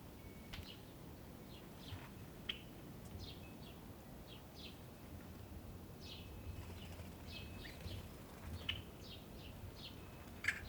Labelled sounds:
Red-winged Blackbird (Agelaius phoeniceus)
- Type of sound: call